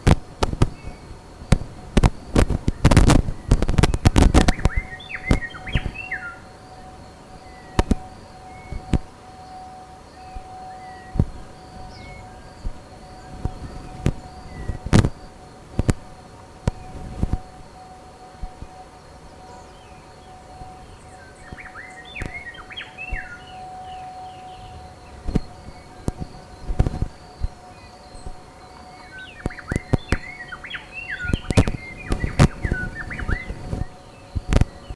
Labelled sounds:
Whiskered Wren (Pheugopedius mystacalis)
- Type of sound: song